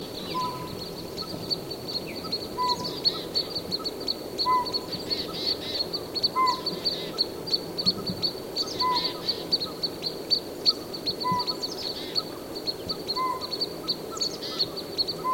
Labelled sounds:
Northern Pygmy Owl (Glaucidium californicum)
- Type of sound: call
- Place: Winston Springs, San Gabriel Mountains, Los Angeles County, California, United States
- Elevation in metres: 2000
- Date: 2015-04-24 07:51